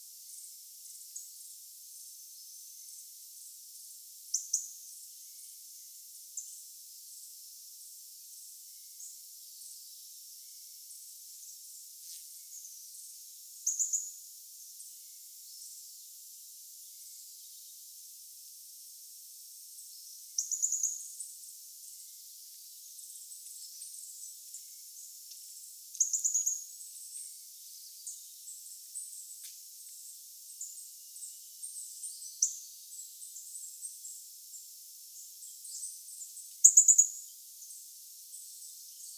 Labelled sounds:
Red-headed Tanager (Piranga erythrocephala)
- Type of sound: song